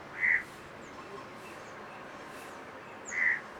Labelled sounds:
House Crow (Corvus splendens)
- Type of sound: call
- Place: Research Flats on campus, University of Dar es salaam, Tanzania
- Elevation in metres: 100
- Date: 2018-10-27 09:04
- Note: Volume increased as well as noise reduction applied using Audacity